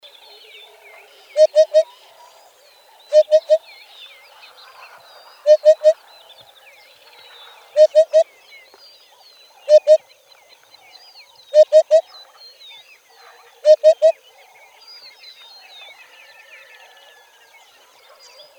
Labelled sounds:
African Hoopoe (Upupa africana)
- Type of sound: song
- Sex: male
- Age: adult
- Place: Road from Pafuri Picnic Area to Crook's Corner, Limpopo, South Africa
- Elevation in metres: 200
- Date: 1967-11-23 09:00